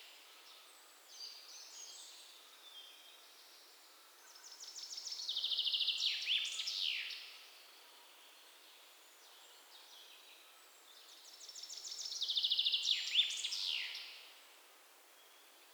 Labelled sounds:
Common Chaffinch (Fringilla coelebs)
- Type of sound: song